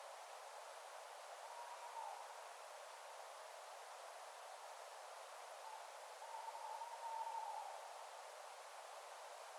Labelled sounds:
Tawny Owl (Strix aluco)
- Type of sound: song
- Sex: male
- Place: Augsburg, Siebentischwald, Siebenbrunner Quellflur (north), Germany
- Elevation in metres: 500
- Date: 2012-12-24
- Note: in mixed forest at a 'little heath under care' - sound was trapped ...habi: '7-que.North hl.aben'